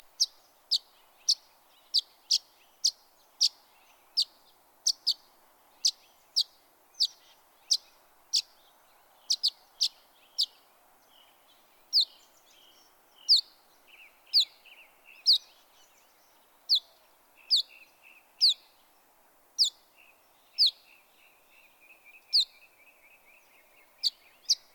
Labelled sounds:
Violet-green Swallow (Tachycineta thalassina)
- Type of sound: call
- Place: Los Altos Hills, Santa Clara County, California, United States
- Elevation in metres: 135
- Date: 2007-07-02 06:16
- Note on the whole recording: Single bird perched on a utility wire, joined momentarily by another